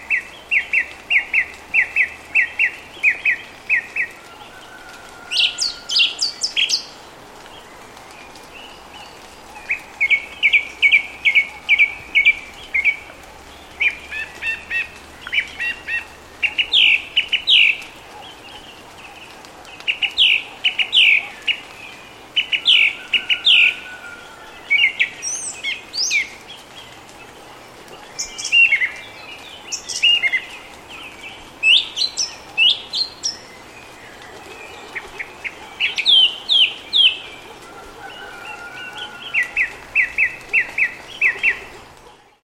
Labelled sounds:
Song Thrush (Turdus philomelos)
- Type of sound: song